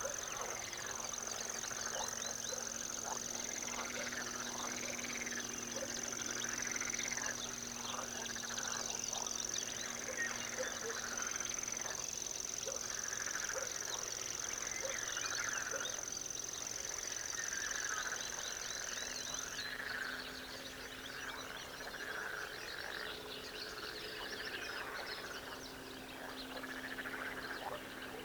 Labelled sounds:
Common Grasshopper Warbler (Locustella naevia)
- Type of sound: song